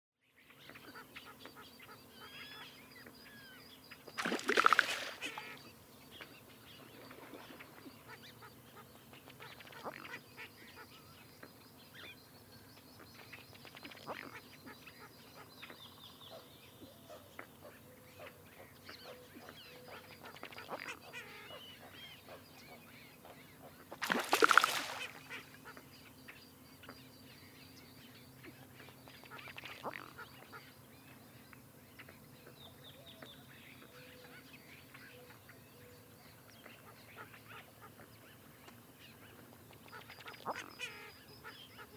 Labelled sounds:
Ruddy Duck (Oxyura jamaicensis)
- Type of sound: call, splash
- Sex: female, male
- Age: adult
- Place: Otay Lakes, San Diego Co., California, United States
- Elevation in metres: 140
- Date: 2021-07-25 05:48
- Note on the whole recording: male splashing & popping sounds made by feet while running across water, faint female calls to young heard, also a male bubble display in background